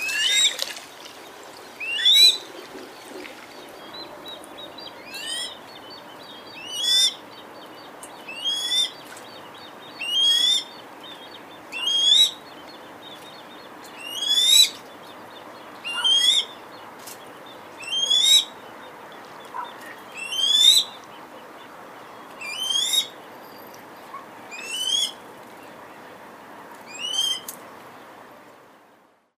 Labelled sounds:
Eurasian Coot (Fulica atra)
- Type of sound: begging call